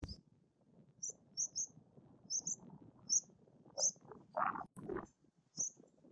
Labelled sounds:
Water Pipit (Anthus spinoletta)
- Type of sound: flight call
- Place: Gmina Dąbrówka (near Kuligów), Powiat wyszkowski, Mazowieckie, Poland
- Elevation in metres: 80
- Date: 2020-11-27 08:00